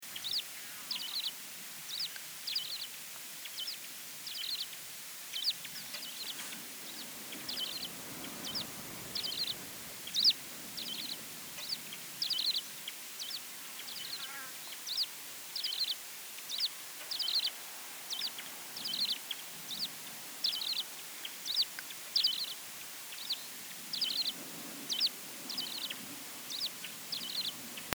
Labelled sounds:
Fischer's Sparrow-Lark (Eremopterix leucopareia)
- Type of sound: song
- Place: Road past Engikaret, Monduli, Arusha Region, Tanzania
- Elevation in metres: 1400
- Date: 2017-11-12 09:34